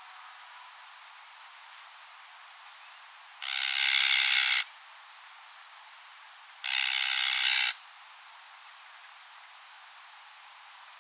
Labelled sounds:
Iberian Magpie (Cyanopica cooki)
- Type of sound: call